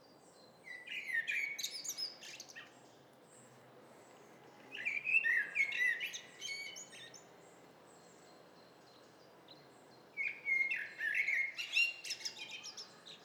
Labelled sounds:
Common Blackbird (Turdus merula)
- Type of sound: song
- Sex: male
- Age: adult
- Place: Brumunddal, Langodden, Furnesfjorden, Norway
- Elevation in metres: 120
- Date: 2023-07-18 14:24